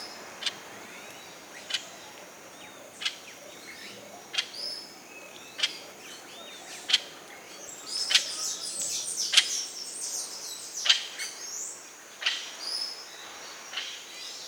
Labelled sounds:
Ringed Kingfisher (Megaceryle torquata)
- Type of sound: call
- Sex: male
- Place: Reserva Natural Playa Guio, San José del Guaviare, Guaviare, Colombia
- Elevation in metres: 180
- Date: 2013-07-02 08:22
- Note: ID accurancy: 100%. Habitat: Second growth lowland forest. Code: 1073. TASCAM DR 100 MKII with internal mic